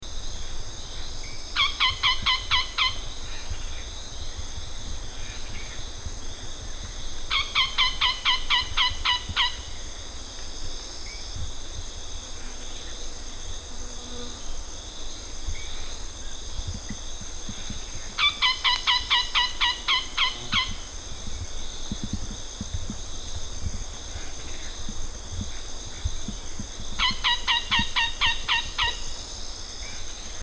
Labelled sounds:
Sulphur-bellied Tyrant-Manakin (Neopelma sulphureiventer)
- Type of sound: call
- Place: Rio Branco, Acre, Brazil
- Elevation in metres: 220
- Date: 2013-10-13 11:30